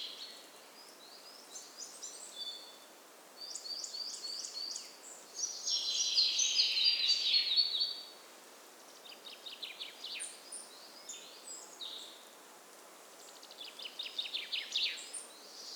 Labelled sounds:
Red-breasted Flycatcher (Ficedula parva)
- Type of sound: song